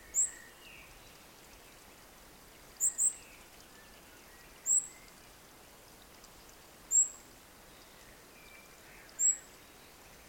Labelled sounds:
Goldcrest (Regulus regulus)
- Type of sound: call